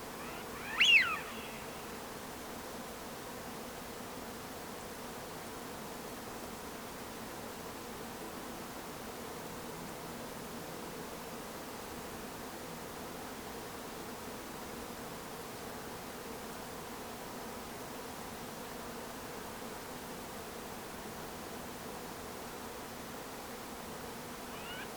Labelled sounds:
Eurasian Wigeon (Mareca penelope)
- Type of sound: song